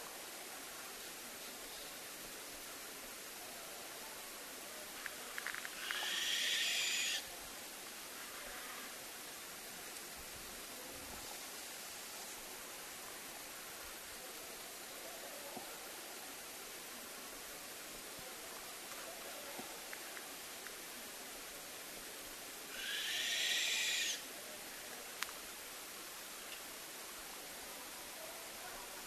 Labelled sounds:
American Barn Owl (Tyto furcata)
- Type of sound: wheeze